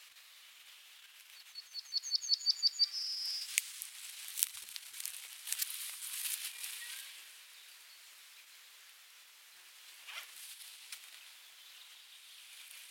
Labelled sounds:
Yellowhammer (Emberiza citrinella)
- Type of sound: song
- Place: Buivydžių seniūnija (near Pakalnės), Vilnius District Municipality, Vilnius County, Lithuania
- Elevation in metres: 160
- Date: 2014-06-28 10:23